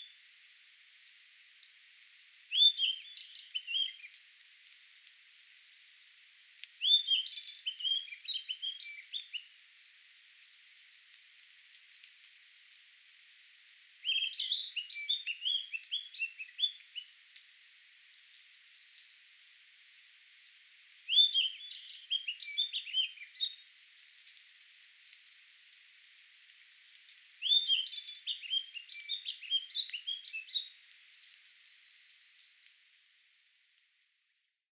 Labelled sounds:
Green-backed Flycatcher (Ficedula elisae)
- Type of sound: song